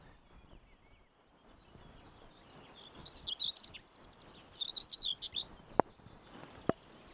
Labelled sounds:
Common Whitethroat (Curruca communis)
- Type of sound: song
- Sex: male
- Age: adult
- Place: Rolampont, Haute-Marne, Grand Est, France
- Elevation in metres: 320
- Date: 2020-05-06 11:00